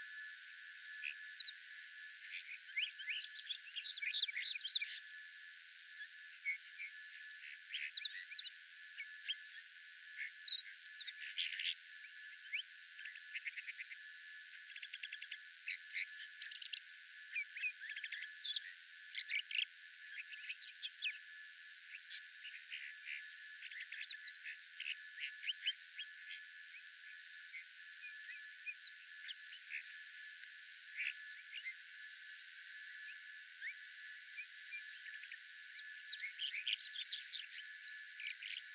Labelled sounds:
Lark Bunting (Calamospiza melanocorys)